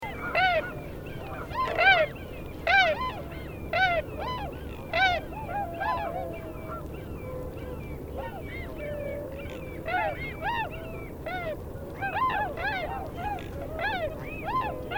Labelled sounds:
Tundra Swan (Cygnus columbianus)
- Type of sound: call
- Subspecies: columbianus
- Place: Ridgefield National Wildlife Refuge, Clark Co., Washington, United States
- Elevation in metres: 20
- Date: 2011-12-23 15:00
- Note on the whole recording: natural vocalization; calls from a single bird flying and then landing, with calls from many other individuals in the background